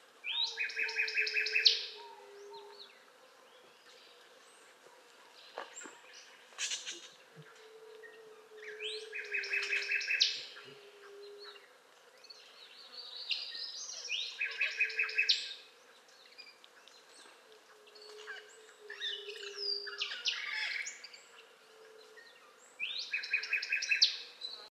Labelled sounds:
Sinaloa Wren (Thryophilus sinaloa)
- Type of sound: call